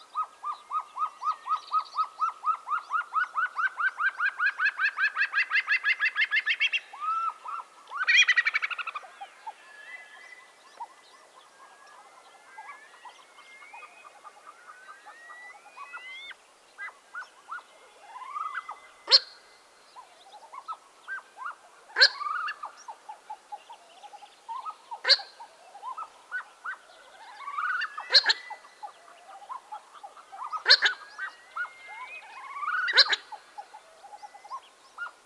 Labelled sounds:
Altai Snowcock (Tetraogallus altaicus)